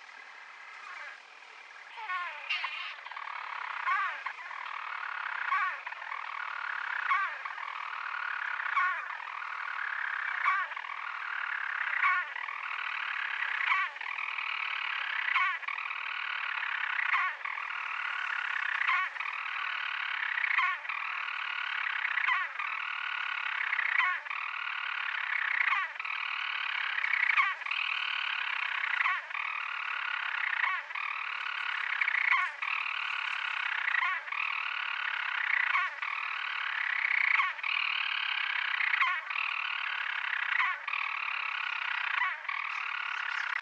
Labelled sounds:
European Storm Petrel (Hydrobates pelagicus)